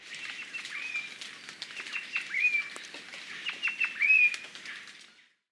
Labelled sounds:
Mountain Mouse-warbler (Origma robusta)
- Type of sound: song
- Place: near Kumul Lodge, Enga province, Papua New Guinea
- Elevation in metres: 2400
- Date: 2012-07-24 08:30